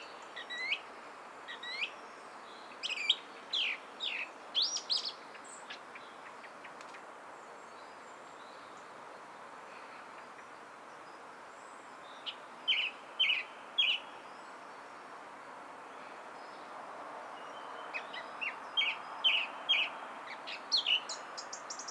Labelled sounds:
Song Thrush (Turdus philomelos)
- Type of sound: song